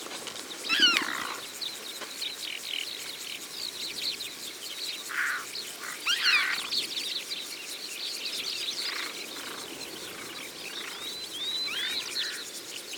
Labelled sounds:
Common Gull (Larus canus)
- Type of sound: call, flight call
- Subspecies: heinei
- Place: Kabansky District, Buryatiya Republits, Russian Federation
- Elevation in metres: 460
- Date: 2019-06-23 05:00